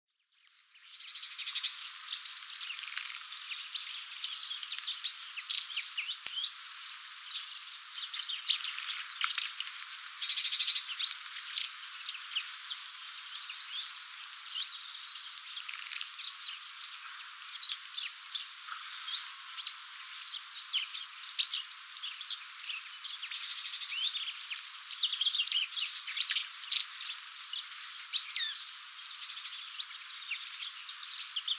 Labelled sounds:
Goldcrest (Regulus regulus)
- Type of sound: (Sub?)song
- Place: Strabrechtsche Heide - Beuven, Netherlands
- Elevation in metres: 23
- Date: 2012-03-17 14:45
- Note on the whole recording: Only in the beginning Great Tit in the foreground, lots of imitations